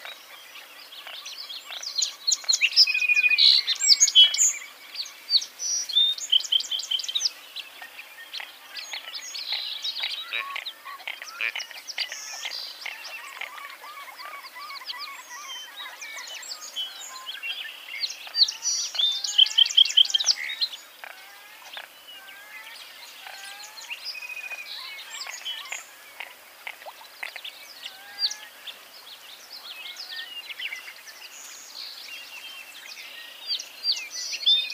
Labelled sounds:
Cinnamon Teal (Spatula cyanoptera)
- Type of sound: call